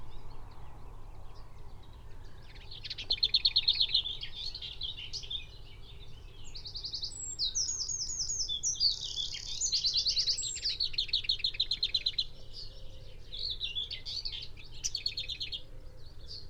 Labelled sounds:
Lesser Whitethroat (Curruca curruca)
- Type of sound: song
- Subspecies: curruca
- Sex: male
- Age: adult
- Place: Ryedale District (near Helperthorpe), North Yorkshire, England, United Kingdom
- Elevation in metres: 80
- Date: 2022-04-30 06:27